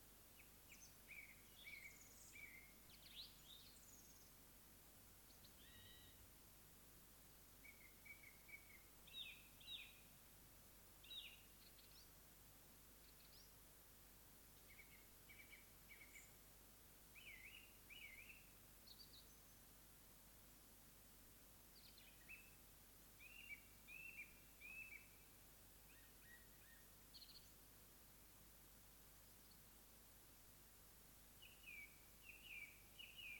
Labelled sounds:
Song Thrush (Turdus philomelos)
- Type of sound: song